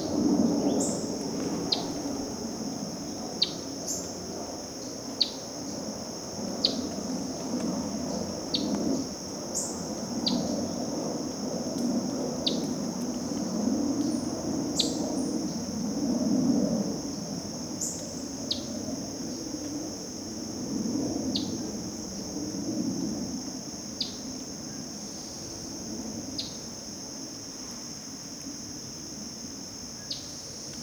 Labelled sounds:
Kentucky Warbler (Geothlypis formosa)
- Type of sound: alarm call